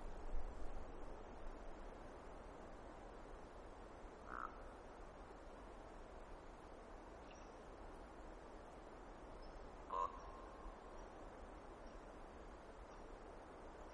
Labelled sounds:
Northern Raven (Corvus corax)
- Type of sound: call